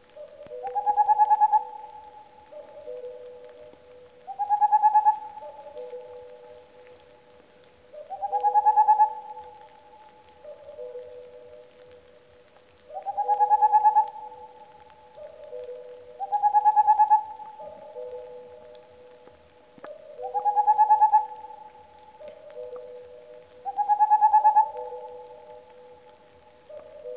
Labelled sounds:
Boreal Owl (Aegolius funereus)
- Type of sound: song